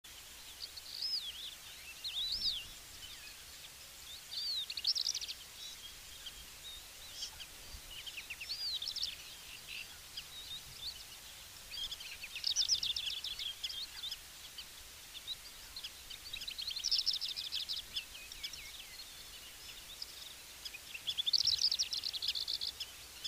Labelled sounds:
Greater Short-toed Lark (Calandrella brachydactyla)
- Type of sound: song
- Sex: male
- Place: brazo del este, sevilla, andalucía, Spain
- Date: 2016-05-20
- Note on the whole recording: El brazo del este es un complejo mosaico de campos de arroz, canales de irrigación de éstos y valdíos. Los canales de riego acaban llenándose de diferentes tipos de vegetación de humedal y congregan mucha vida. En concreto este audio está realizado en una extensión valdía